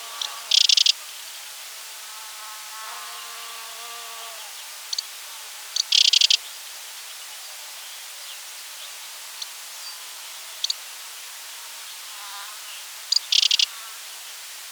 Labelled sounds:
Spectacled Warbler (Curruca conspicillata)
- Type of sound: alarm call, call, flight call
- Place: Tudela (near Ablitas), Navarra, Navarra, Spain
- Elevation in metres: 380
- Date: 2018-07-03 07:00